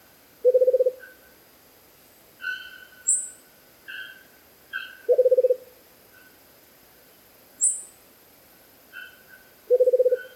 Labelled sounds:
Rufous-capped Motmot (Baryphthengus ruficapillus)
- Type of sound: song